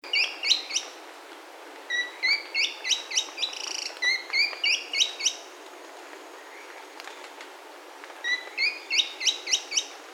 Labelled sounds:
Grey-throated Leaftosser (Sclerurus albigularis)
- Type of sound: song
- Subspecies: albicollis
- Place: Comodoro, Mato Grosso, Brazil
- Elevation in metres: 650
- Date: 2014-03-21 07:30